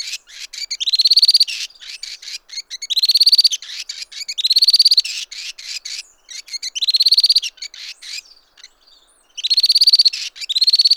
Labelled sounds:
Eye-ringed Thistletail (Asthenes palpebralis)
- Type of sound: song